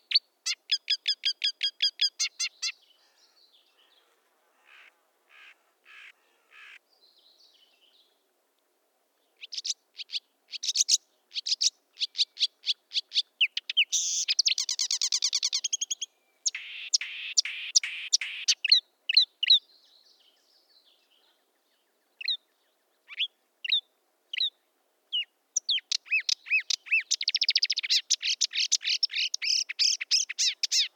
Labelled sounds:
Marsh Warbler (Acrocephalus palustris)
- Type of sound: song